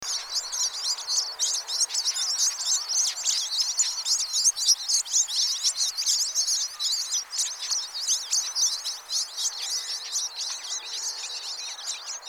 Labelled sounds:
Pin-tailed Whydah (Vidua macroura)
- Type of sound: call, flight call, perched and in flight
- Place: Malawi, Lilongwe airport dambo, Central Region
- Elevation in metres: 1220
- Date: 2015-12-04 07:17
- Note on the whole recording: A large flock with many males in breeding plumage